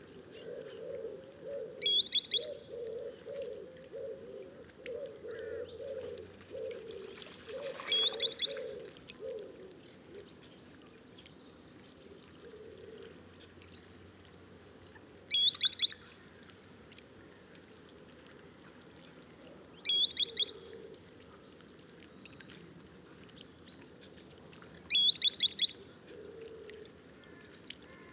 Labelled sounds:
Green Sandpiper (Tringa ochropus)
- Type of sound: call